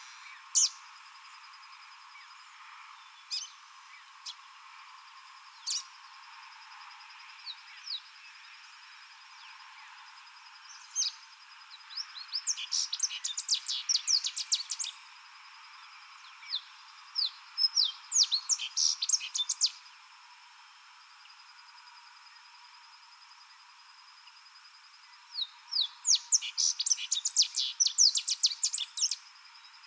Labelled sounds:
Chestnut-throated Seedeater (Sporophila telasco)
- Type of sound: song
- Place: Puerto Viejo Wetlands, Lima., Peru
- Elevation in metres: 30
- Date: 2012-12-31 07:00